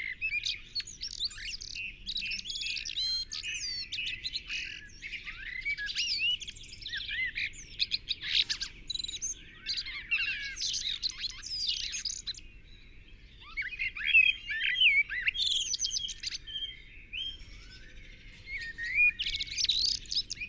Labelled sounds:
Common Blackbird (Turdus merula)
- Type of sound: song